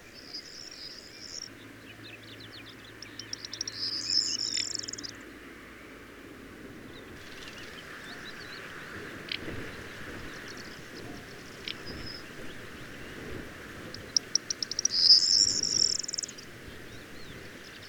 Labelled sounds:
Little Bustard (Tetrax tetrax)
- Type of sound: song